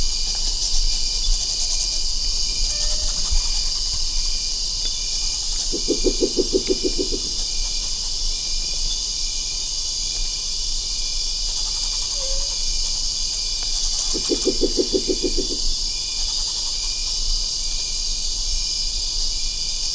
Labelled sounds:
Spectacled Owl (Pulsatrix perspicillata)
- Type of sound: call, song
- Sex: female, male
- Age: adult, juvenile
- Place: Nueva Esperanza, Federico Roman, Pando Department, Bolivia
- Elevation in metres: 160
- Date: 2021-08-24 19:26
- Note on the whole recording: There were 2 adult birds but maybe the higher frequency call was from a not seen juvenile